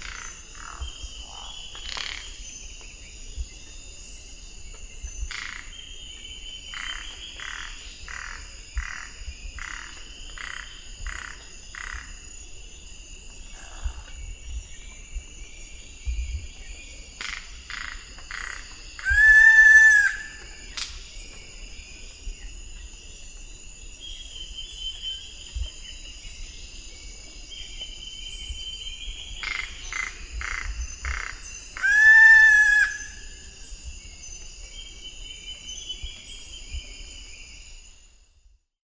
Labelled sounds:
Guianan Toucanet (Selenidera piperivora)
- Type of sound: call